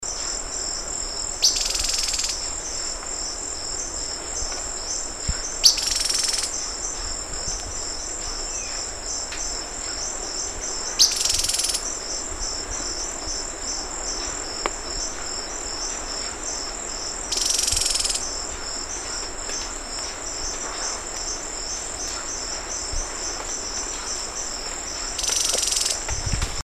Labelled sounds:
Spot-backed Antbird (Hylophylax naevius)
- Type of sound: call
- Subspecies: ochraceus
- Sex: male
- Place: Itaituba, Para, Brazil
- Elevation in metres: 130
- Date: 2012-12-13 09:30